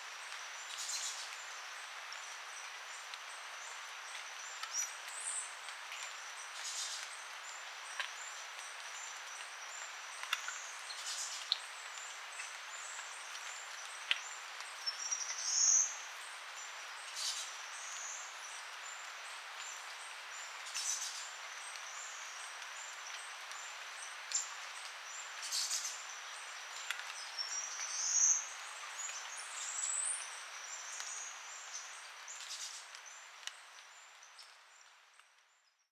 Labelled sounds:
Ochre-breasted Tanager (Chlorothraupis stolzmanni)
- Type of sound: call